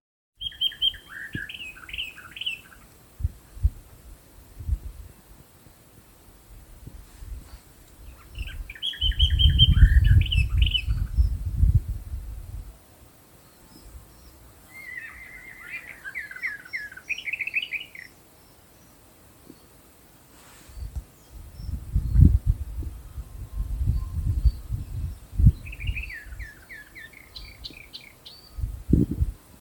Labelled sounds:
Eastern Orphean Warbler (Curruca crassirostris)
- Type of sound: song
- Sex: male
- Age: adult
- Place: Starigrad, Općina Starigrad, Zadarska županija, Croatia
- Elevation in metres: 10
- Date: 2021-06-12 12:00